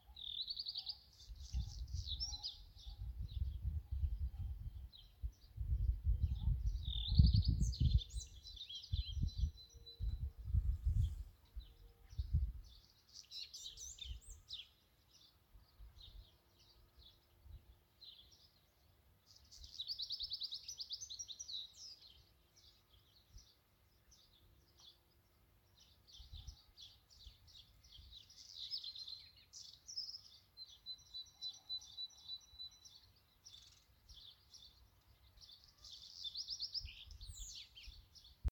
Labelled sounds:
Common Redstart (Phoenicurus phoenicurus)